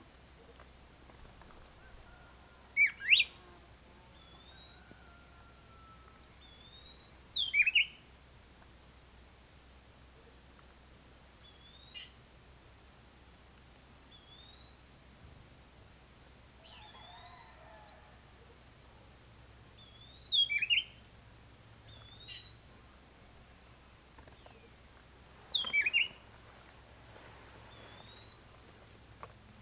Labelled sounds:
Grey-breasted Wood Wren (Henicorhina leucophrys)
- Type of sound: song